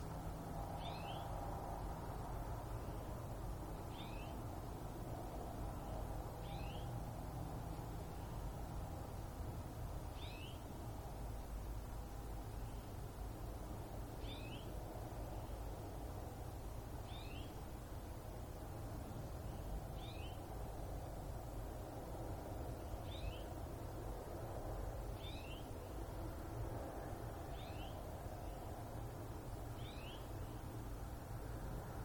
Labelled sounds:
European Greenfinch (Chloris chloris)
- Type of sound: call
- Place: Region Hannover (near Uetze), Niedersachsen, Germany
- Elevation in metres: 60
- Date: 2021-08-09 07:51